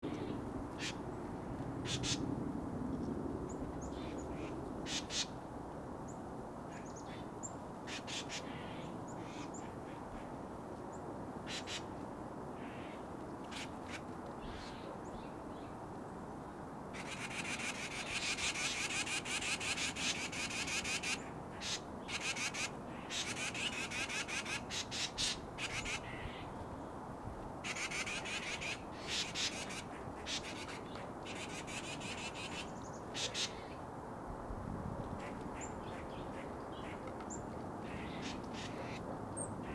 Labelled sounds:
Tufted Titmouse (Baeolophus bicolor)
- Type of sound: alarm call
- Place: Vestal, Broome County, New York, United States
- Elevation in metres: 280
- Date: 2018-12-19 15:30
- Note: TUTI and CARW scolding a domestic cat